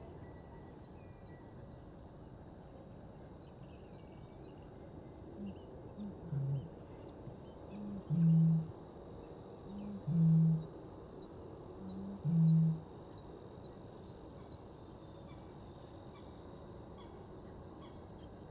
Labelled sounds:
Eurasian Bittern (Botaurus stellaris)
- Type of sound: song